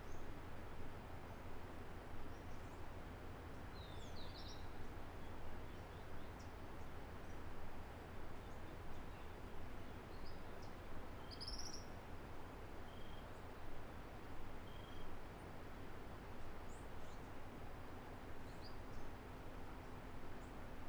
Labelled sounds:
Amazonian Umbrellabird (Cephalopterus ornatus)
- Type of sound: song